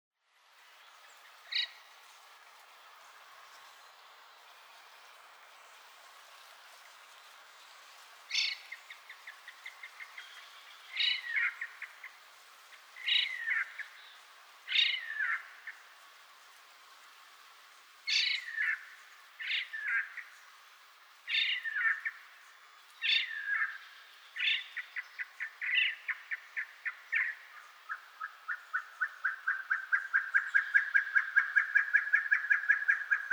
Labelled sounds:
Mountain Quail (Oreortyx pictus)
- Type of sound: call, song
- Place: Observatory Campground, Palomar Mountain, San Diego Co, California, United States
- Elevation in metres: 1500
- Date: 2012-03-16 09:51
- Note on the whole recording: I saw three Mountain Quail run across the road shortly after this recording, In forested (fir, cedar, pine and oak) habitat